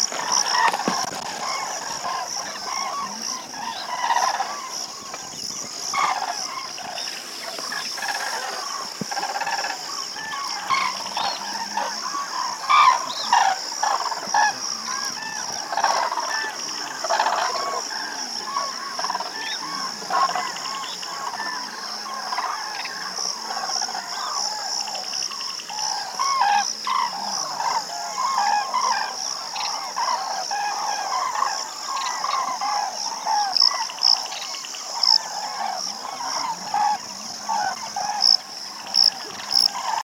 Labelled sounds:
Common Crane (Grus grus)
- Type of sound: call